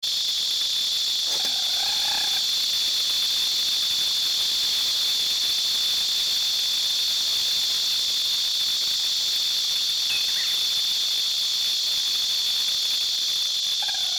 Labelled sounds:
African Broadbill (Smithornis capensis)
- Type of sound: song
- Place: Chiredzi, Masvingo Province, Zimbabwe
- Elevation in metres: 190
- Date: 2019-12-07 06:30
- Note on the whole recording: Very loud cicadas impact on recording